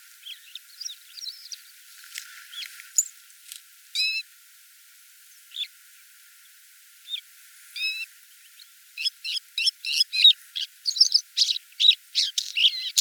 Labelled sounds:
Bluethroat (Luscinia svecica)
- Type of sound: song